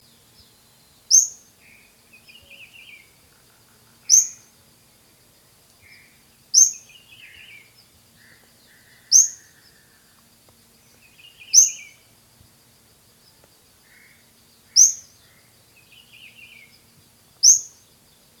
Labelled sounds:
Yellow-olive Flatbill (Tolmomyias sulphurescens)
- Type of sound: call
- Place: Boa Nova dry area, Bahia, Brazil
- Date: 2004-02-04 08:30